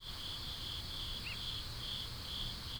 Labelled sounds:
Least Bittern (Ixobrychus exilis)
- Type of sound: nocturnal flight call
- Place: Elkins Park, United States
- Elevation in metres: 50
- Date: 2023-09-15 05:03